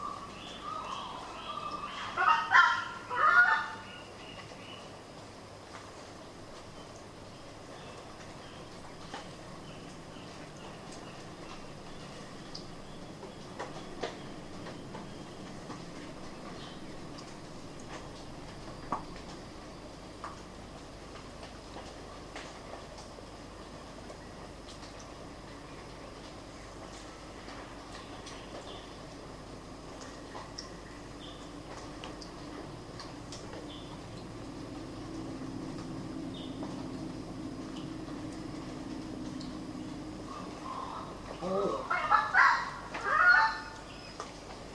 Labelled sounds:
Orange-footed Scrubfowl (Megapodius reinwardt)
- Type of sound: call